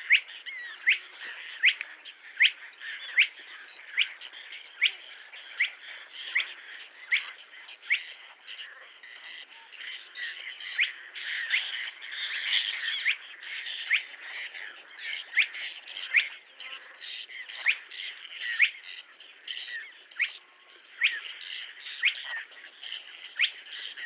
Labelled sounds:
Spotted Crake (Porzana porzana)
- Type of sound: song